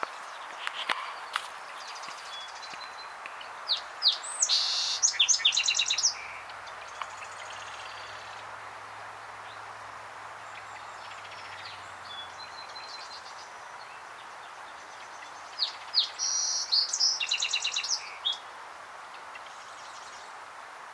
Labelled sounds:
Song Sparrow (Melospiza melodia)
- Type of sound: call
- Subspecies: morphna
- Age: adult
- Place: Vancouver Island (near Victoria), Capital, British Columbia, Canada
- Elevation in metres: 10
- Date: 2021-07-07 07:30
- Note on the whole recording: Call of single individual perched 2 meters above ground on branch of small tree